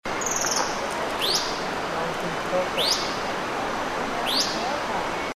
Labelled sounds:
Mountain Peltops (Peltops montanus)
- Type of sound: call
- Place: Dablin Creek, Tabubil, Western Province, Papua New Guinea
- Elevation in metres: 850
- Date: 2008-08-02 10:00
- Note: two diffferent type of call